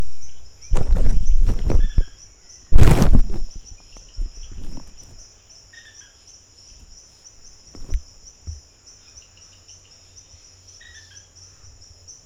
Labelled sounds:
Flammulated Bamboo Tyrant (Hemitriccus flammulatus)
- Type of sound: ? song
- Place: Peru
- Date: 2008-08-11